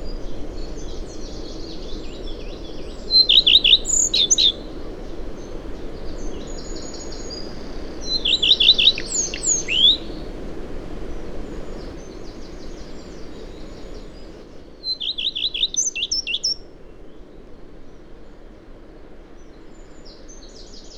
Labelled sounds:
Common Redstart (Phoenicurus phoenicurus)
- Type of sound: song